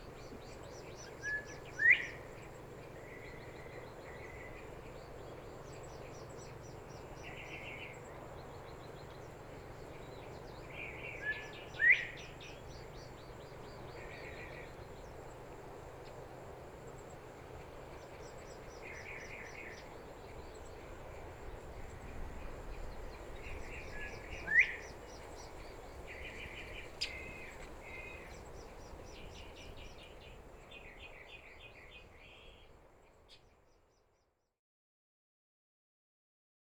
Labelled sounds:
Yucatan Bobwhite (Colinus nigrogularis)
- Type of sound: song